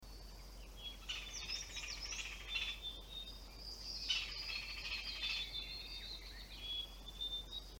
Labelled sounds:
Bay Woodpecker (Blythipicus pyrrhotis)
- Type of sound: call
- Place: Loleygaon, West Bengal, India
- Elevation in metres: 1700
- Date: 2018-04-15 05:45